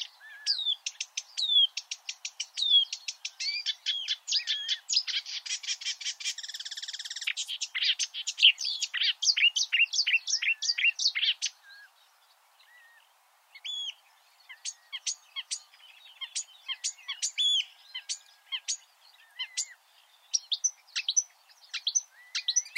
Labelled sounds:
Marsh Warbler (Acrocephalus palustris)
- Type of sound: song